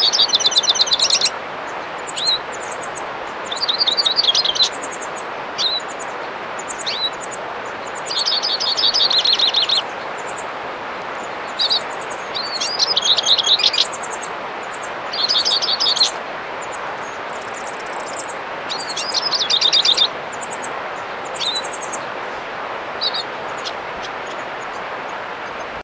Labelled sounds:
Yellow-bellied Siskin (Spinus xanthogastrus)
- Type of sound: song